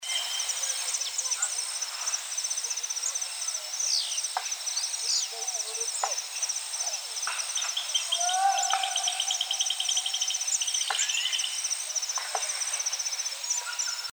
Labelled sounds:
Red-faced Crimsonwing (Cryptospiza reichenovii)
- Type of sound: Call
- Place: Mazumbai Forest Reserve, Tanzania
- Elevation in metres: 1700
- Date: 2011-11-07 15:40